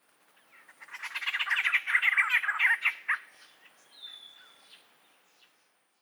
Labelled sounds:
Yellow-throated Leaflove (Atimastillas flavicollis)
- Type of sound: song
- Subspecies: flavicollis
- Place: Le Firdou, Kolda, Casamance, Senegal
- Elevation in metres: 10
- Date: 2019-05-16 07:30